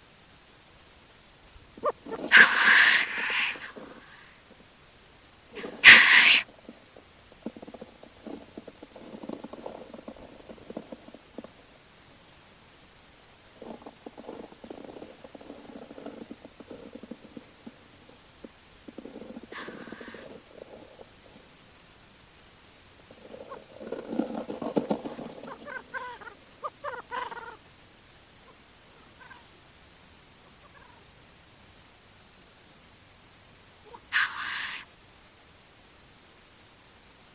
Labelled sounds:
Black Grouse (Lyrurus tetrix)